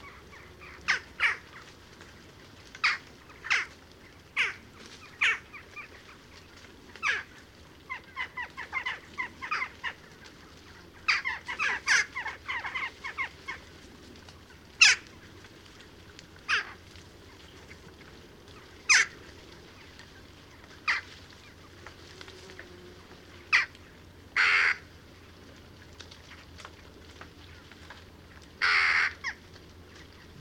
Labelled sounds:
Western Jackdaw (Coloeus monedula)
- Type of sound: call